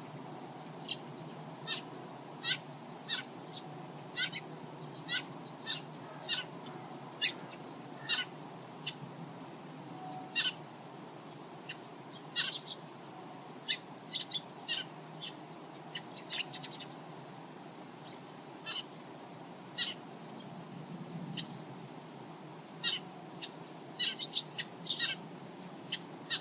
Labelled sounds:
Eurasian Tree Sparrow (Passer montanus)